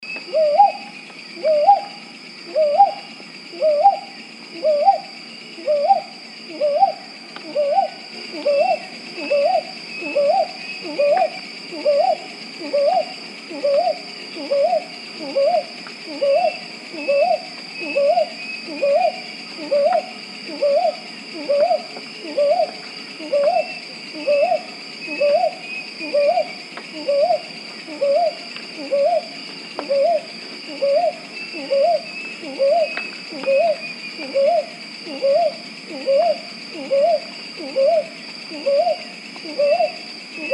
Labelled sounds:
Brown Hawk-Owl (Ninox scutulata)
- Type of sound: call
- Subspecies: borneensis
- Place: Sepilok Forest Edge Resort, Sepilok, Sabah, Borneo, Malaysia
- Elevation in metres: 20
- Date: 2014-04-03 04:17